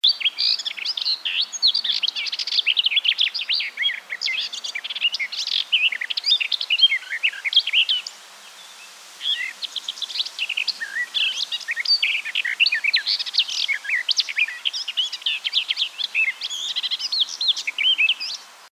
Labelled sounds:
Eurasian Blackcap (Sylvia atricapilla)
- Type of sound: song
- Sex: male
- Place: Oberbergischer Kreis, Engelskirchen-Buschhausen und Umgebung, Germany
- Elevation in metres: 220
- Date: 2020-05-15 10:33